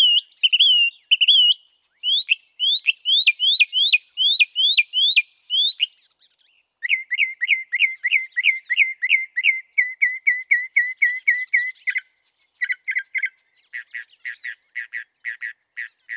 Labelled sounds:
Northern Mockingbird (Mimus polyglottos)